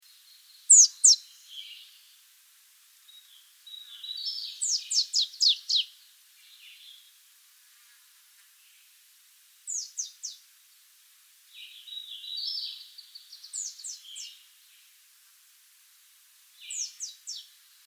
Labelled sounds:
Painted Whitestart (Myioborus pictus)
- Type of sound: begging call, subsong
- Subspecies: pictus
- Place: Rucker Canyon, Chiricahua Mountains, United States
- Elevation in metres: 1900
- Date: 2020-06-03 08:59